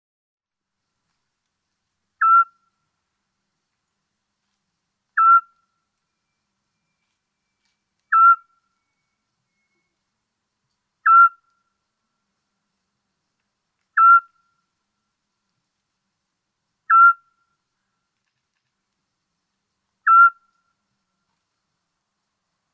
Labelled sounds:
Eurasian Scops Owl (Otus scops)
- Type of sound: song
- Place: Route de Lessive (near Rochefort), Namur, Wallonie, Belgium
- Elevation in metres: 150
- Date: 2021-06-01 23:30